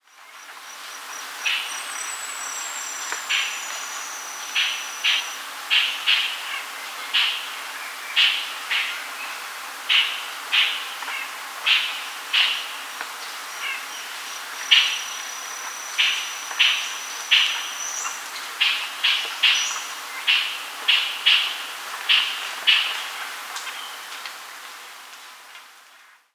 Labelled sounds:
Puff-throated Bulbul (Alophoixus pallidus)
- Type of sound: call
- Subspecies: henrici
- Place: Huay Laeng Royal Project, Wiang Kaen District, Chiang Rai, Thailand
- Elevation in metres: 1100
- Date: 2023-01-01 16:31